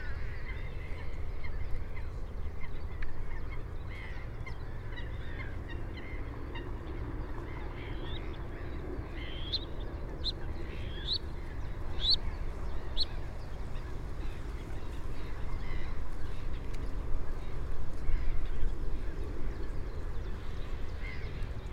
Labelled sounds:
Black-necked Grebe (Podiceps nigricollis)
- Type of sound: song